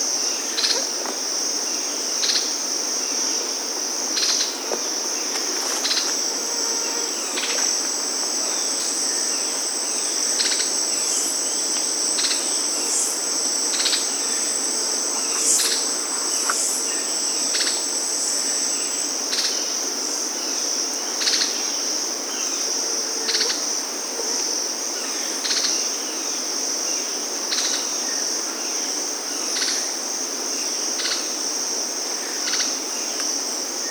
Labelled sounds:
Ocellated Woodcreeper (Xiphorhynchus ocellatus)
- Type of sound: call